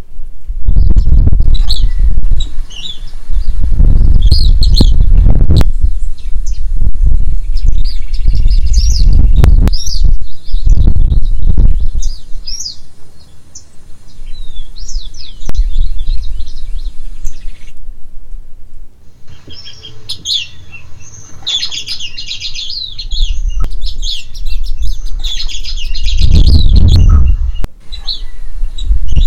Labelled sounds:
Southern Scrub Flycatcher (Sublegatus modestus)